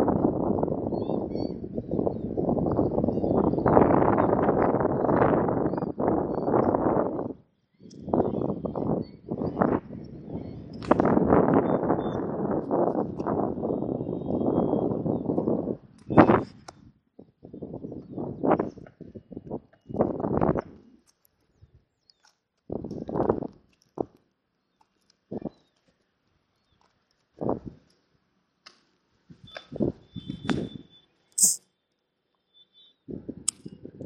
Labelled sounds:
River Tern (Sterna aurantia)
- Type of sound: call